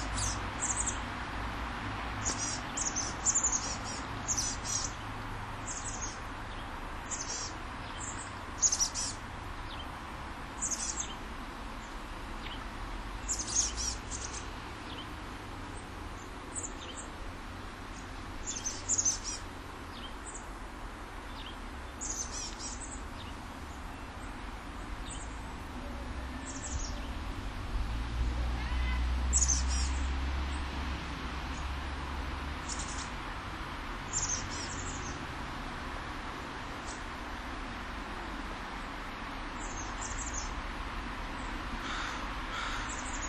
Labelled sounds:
Chestnut-backed Chickadee (Poecile rufescens)
- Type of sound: call